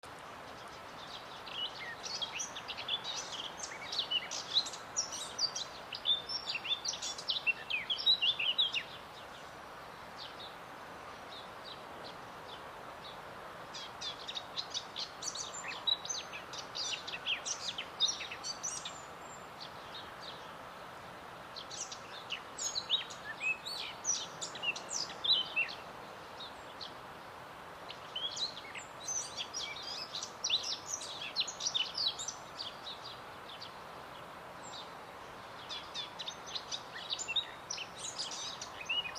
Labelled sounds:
Eurasian Blackcap (Sylvia atricapilla)
- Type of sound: song
- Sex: male
- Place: parque del alamillo, sevilla, andalucía, Spain
- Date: 2015-06-28
- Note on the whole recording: Gran parque periurbano basado plenamente en vegetación autóptona. Cerca de él pasa el río Guadalquivir y se ha aprovechado su curso para hacer dos lagunas que también disponen de vegetación riparia. A causa de todo ésto el lugar cuenta con una gran diversidad ornítica